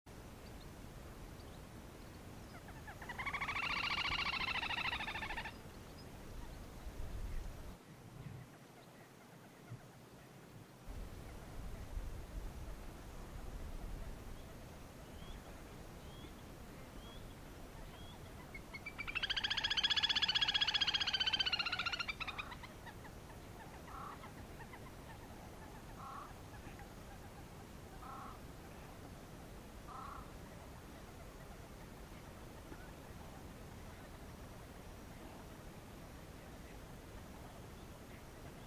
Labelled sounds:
Little Grebe (Tachybaptus ruficollis)
- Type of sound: call
- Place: dehesa de abajo, puebla del río, sevilla, andalucía, Spain
- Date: 2015-05-06